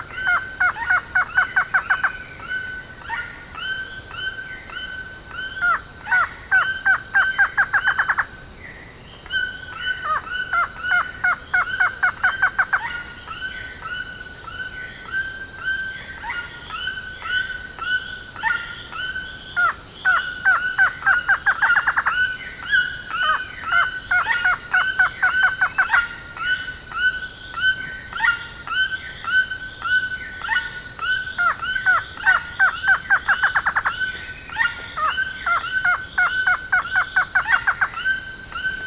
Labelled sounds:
Northern Slaty Antshrike (Thamnophilus punctatus)
- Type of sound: song